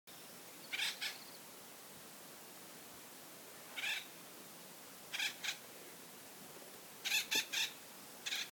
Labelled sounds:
Acorn Woodpecker (Melanerpes formicivorus)
- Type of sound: call
- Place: E. Miller Canyon Rd. Campground, Huachuca Mountains, Cochise County, AZ, United States
- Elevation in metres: 1700
- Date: 2013-06-03 06:45